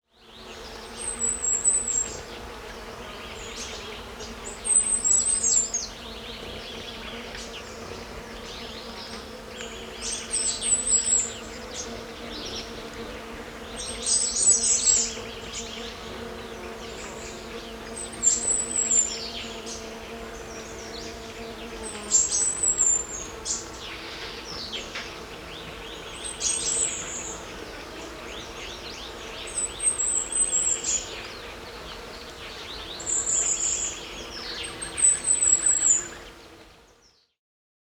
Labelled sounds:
Chestnut-crowned Warbler (Phylloscopus castaniceps)
- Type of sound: song
- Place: Shivapuri National Park, Kathmandu, Bagmati Province, Nepal
- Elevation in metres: 2400
- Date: 2023-03-14 09:00